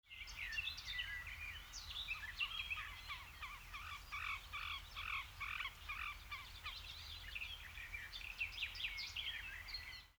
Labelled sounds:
Horned Grebe (Podiceps auritus)
- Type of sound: call, duet
- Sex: female, male
- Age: adult
- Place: Nyköping Municipality, Södermanlands län, Sweden
- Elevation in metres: 20
- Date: 2022-06-11